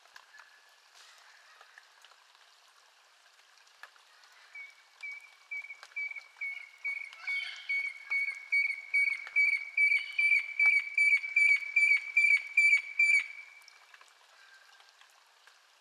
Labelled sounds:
Eared Quetzal (Euptilotis neoxenus)
- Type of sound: song